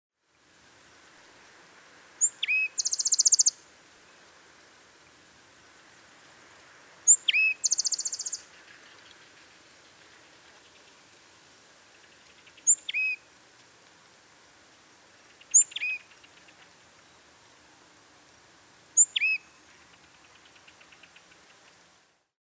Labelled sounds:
Rufous-winged Sparrow (Peucaea carpalis)
- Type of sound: song
- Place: below Madera Canyon, near Green Valley, Pima County, Arizona, United States
- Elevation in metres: 1100
- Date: 2012-08-06 07:16